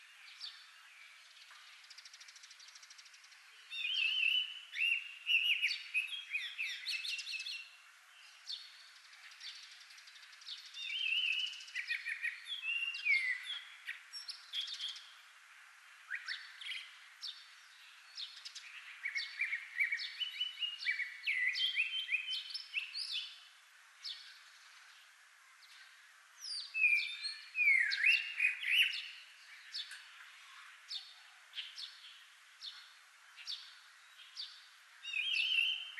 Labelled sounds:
Eurasian Tree Sparrow (Passer montanus)